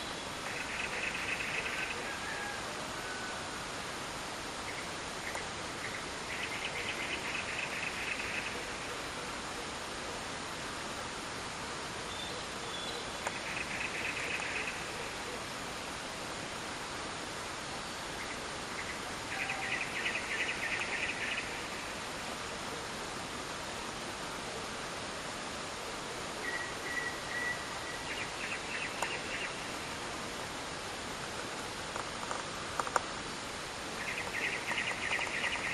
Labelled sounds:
Thrush Nightingale (Luscinia luscinia)
- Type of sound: song